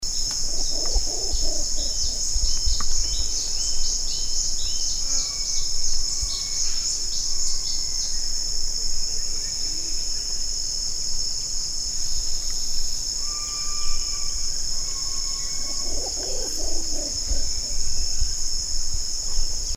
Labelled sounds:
Green Imperial Pigeon (Ducula aenea)
- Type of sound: song
- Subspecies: paulina
- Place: Togian: hills near Wakai, Indonesia
- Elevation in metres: 90
- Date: 2011-06-19 18:30